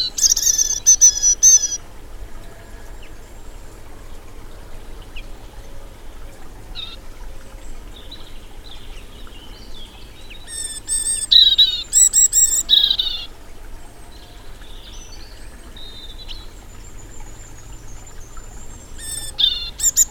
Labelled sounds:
European Robin (Erithacus rubecula)